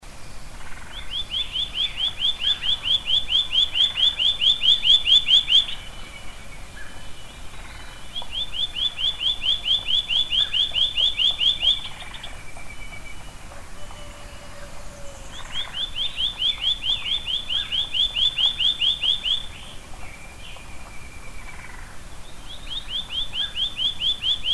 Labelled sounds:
Scrub Greenlet (Hylophilus flavipes)
- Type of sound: Song
- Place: Veredas Cayapal/Buenavista/Anatoli (Puerto Lleras-Cachipay), La Mesa, Cundinamarca, Colombia
- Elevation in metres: 1650
- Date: 2000-05-31